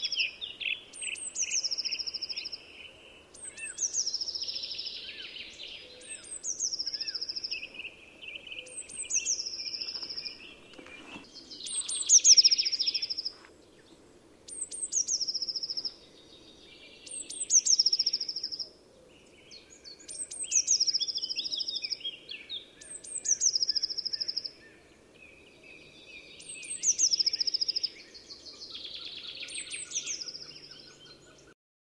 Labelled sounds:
Eurasian Blue Tit (Cyanistes caeruleus)
- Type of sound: call